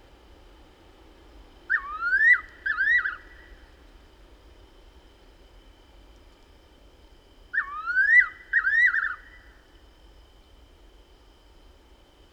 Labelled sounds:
Fiery-necked Nightjar (Caprimulgus pectoralis)
- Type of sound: song